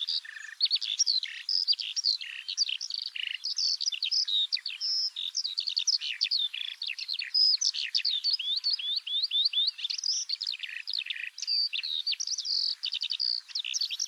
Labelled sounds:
Eurasian Skylark (Alauda arvensis)
- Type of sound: song